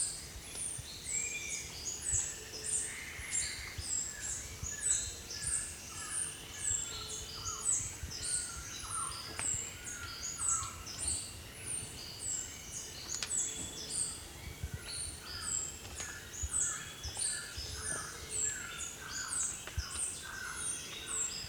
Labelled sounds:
Sierra Nevada Brushfinch (Arremon basilicus)
- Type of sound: song